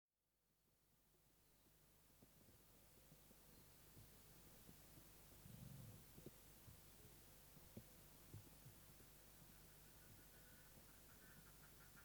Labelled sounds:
Red-throated Loon (Gavia stellata)
- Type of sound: call
- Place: Rùm, Highland Council, Scotland, United Kingdom
- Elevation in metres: 10
- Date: 2021-07-10 04:58